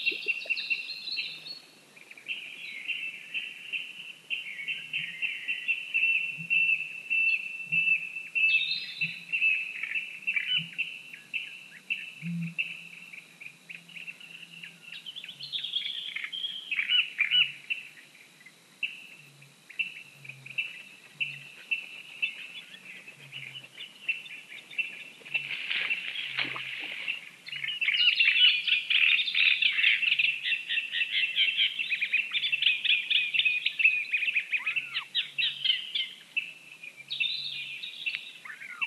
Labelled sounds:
Water Rail (Rallus aquaticus)
- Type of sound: song